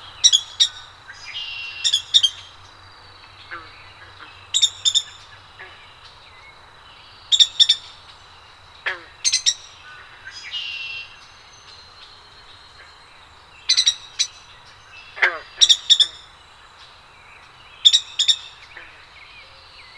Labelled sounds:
Virginia Rail (Rallus limicola)
- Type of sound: call